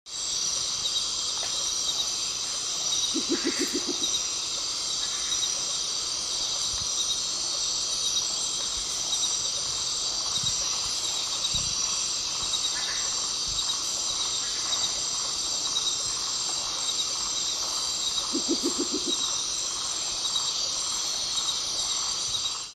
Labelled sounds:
Spectacled Owl (Pulsatrix perspicillata)
- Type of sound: song
- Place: crique Limonade amont, Saül, French Guiana
- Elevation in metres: 210
- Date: 2008-02-22 03:45